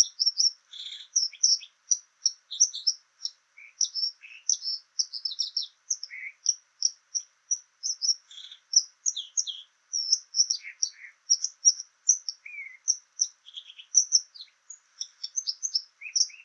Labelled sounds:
White-throated Dipper (Cinclus cinclus)
- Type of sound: song